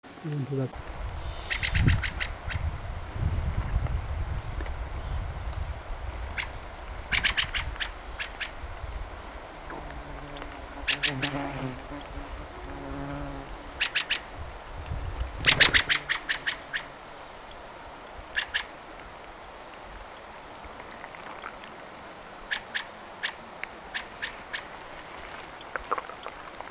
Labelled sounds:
Dusky Thrush (Turdus eunomus)
- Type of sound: alarm call
- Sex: female
- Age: adult
- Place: Momskiy Natsional'nyy Ulus, Sakha Republic, Russian Federation
- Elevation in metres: 480
- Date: 2021-06-12 15:30